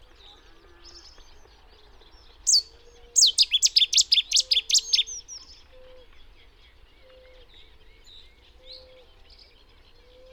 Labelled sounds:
Cetti's Warbler (Cettia cetti)
- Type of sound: song